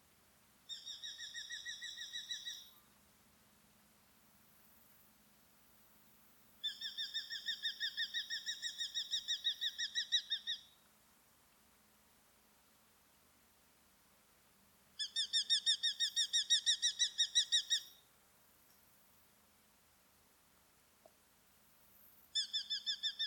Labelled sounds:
Eurasian Hobby (Falco subbuteo)